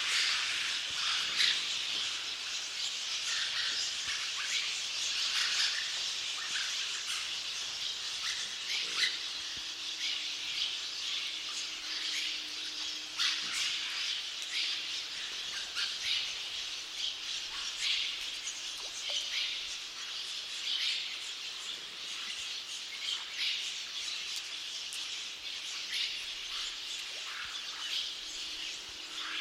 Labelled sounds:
American Cliff Swallow (Petrochelidon pyrrhonota)